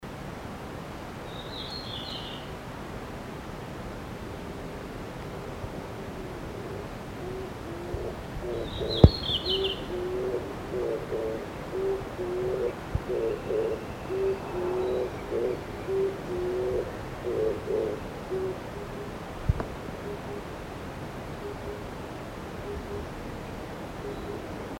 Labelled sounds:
Oriental Turtle Dove (Streptopelia orientalis)
- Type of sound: song
- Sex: male
- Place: Kunashir Is., Sahalinskaya oblast', Russian Federation
- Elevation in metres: 70
- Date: 2013-07-17 20:00